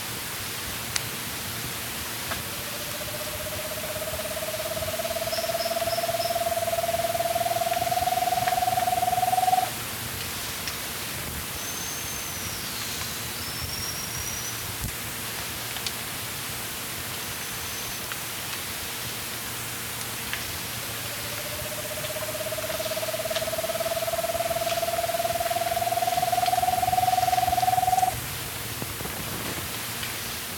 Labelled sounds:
Giant Antpitta (Grallaria gigantea)
- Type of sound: song